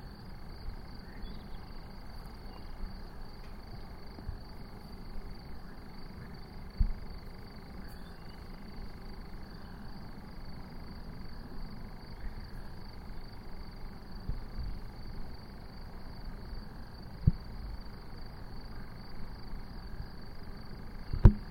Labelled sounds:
European Nightjar (Caprimulgus europaeus)
- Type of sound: song